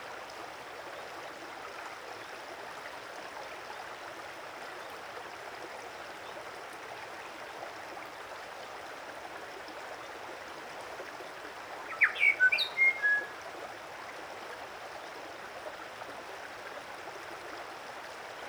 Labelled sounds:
New Zealand Bellbird (Anthornis melanura)
- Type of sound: song